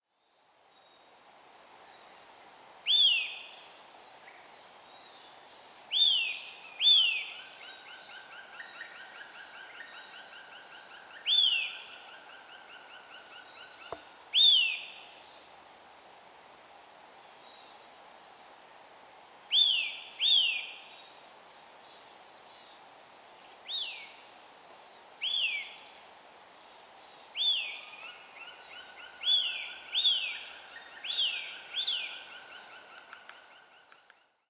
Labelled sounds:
Eurasian Nuthatch (Sitta europaea)
- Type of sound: call
- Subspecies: europaea
- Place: Kärevere, Tartu, Tartu maakond, Estonia
- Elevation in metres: 50
- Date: 2020-03-20 10:00